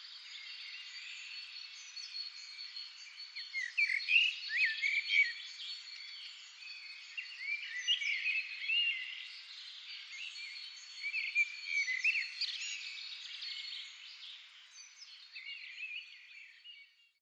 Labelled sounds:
Common Blackbird (Turdus merula)
- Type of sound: song